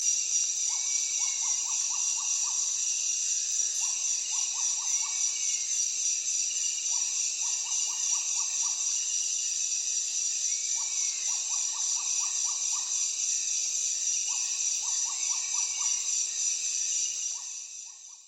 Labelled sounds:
Bates's Nightjar (Caprimulgus batesi)
- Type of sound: song
- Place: Mikongo, Lope, Ogooué-Ivindo, Gabon
- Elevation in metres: 420
- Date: 2024-02-11 18:40